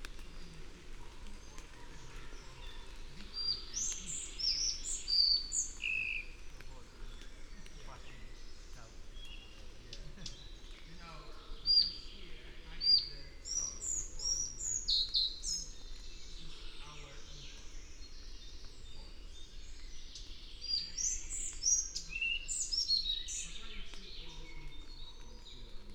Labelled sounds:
Collared Flycatcher (Ficedula albicollis)